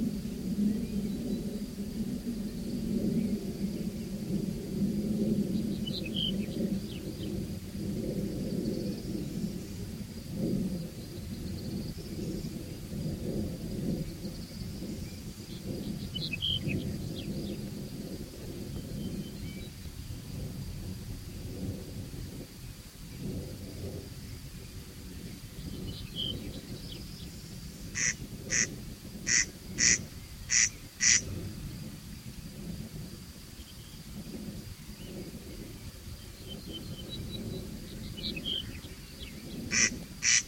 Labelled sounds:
Corn Crake (Crex crex)
- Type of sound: song